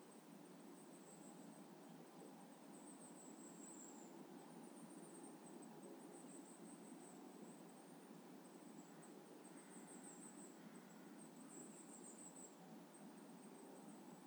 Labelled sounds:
Goldcrest (Regulus regulus)
- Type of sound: call